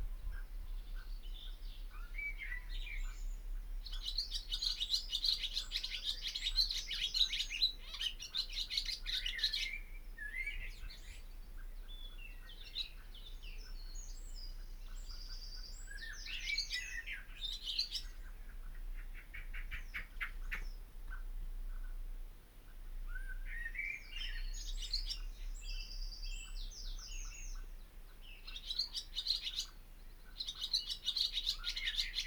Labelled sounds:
Barn Swallow (Hirundo rustica)
- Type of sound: song